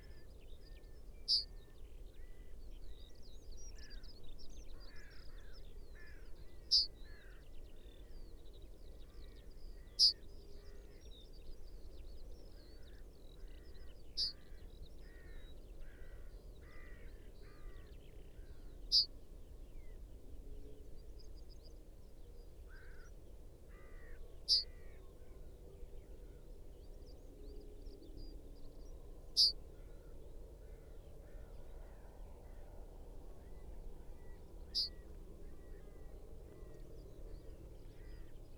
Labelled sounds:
Yellowhammer (Emberiza citrinella)
- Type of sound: call